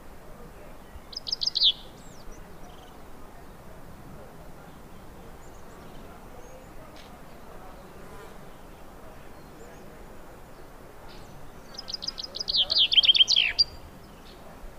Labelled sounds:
Common Chaffinch (Fringilla coelebs)
- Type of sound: song